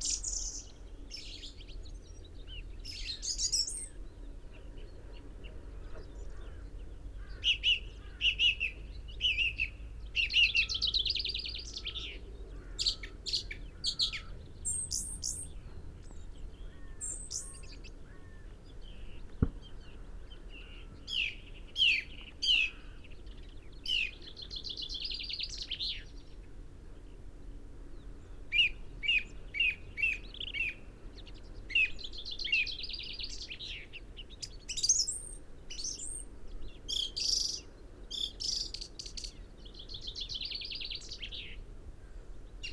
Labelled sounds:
Song Thrush (Turdus philomelos)
- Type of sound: song